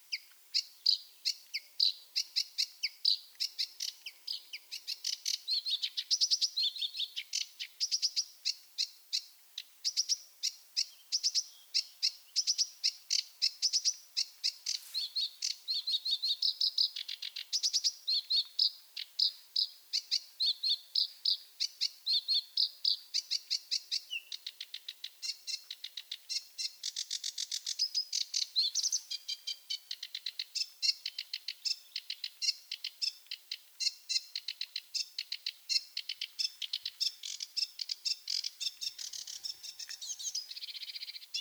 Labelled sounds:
Sedge Warbler (Acrocephalus schoenobaenus)
- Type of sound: song